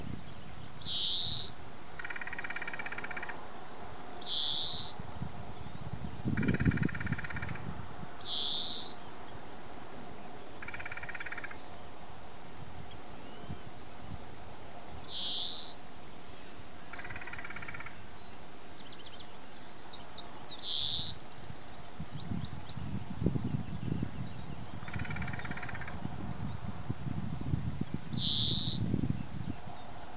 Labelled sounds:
Hooded Crow (Corvus cornix)
- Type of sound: call
- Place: Tacumshin Lake (East End), County Wexford, Ireland
- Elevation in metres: 0
- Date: 2022-03-24 11:00
- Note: Rattling type call. Unlike main long call